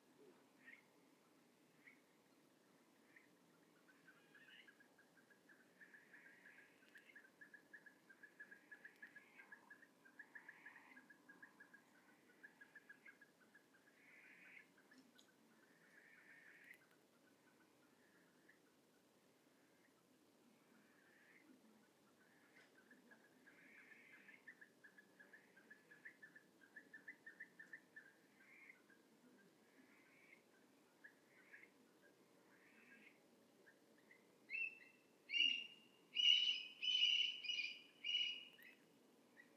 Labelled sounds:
Eurasian Stone-curlew (Burhinus oedicnemus)